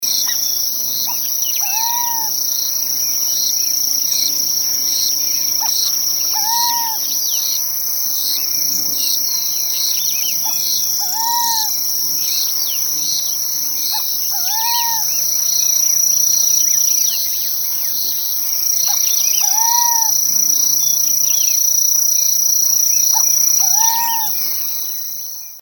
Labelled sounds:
Burrowing Owl (Athene cunicularia)
- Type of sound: song
- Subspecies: grallaria
- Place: Itirapina, SP, Brazil
- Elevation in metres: 750
- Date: 2003-12-12 19:50
- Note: Itirapina Ecological Station. Grassland with scattered bushes